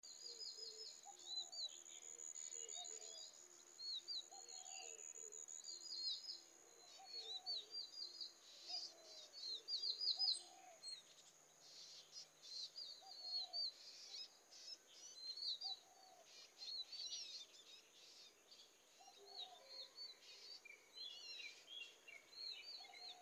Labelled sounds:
Vinous-throated Parrotbill (Sinosuthora webbiana)
- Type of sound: begging call, call, drumming
- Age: adult, juvenile
- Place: Yexie, Songjiang, Shanghai, China
- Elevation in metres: 0
- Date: 2022-07-02 06:56
- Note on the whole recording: knocking the bamboo